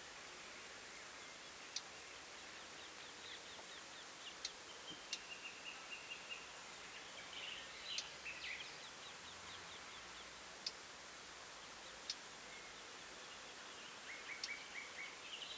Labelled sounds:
Marsh Warbler (Acrocephalus palustris)